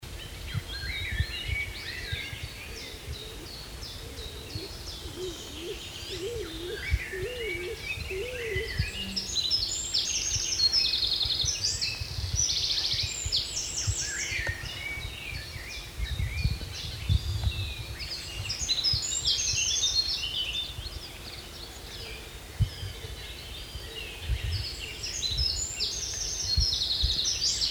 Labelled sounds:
Stock Dove (Columba oenas)
- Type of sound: song
- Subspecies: oenas
- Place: Hallands Väderö, Sweden
- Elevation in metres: 5
- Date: 2010-05-28 06:30